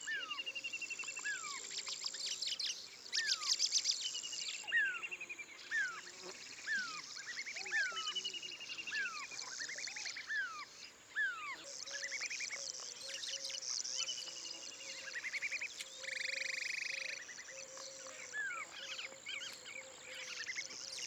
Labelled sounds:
Afghan Babbler (Argya huttoni)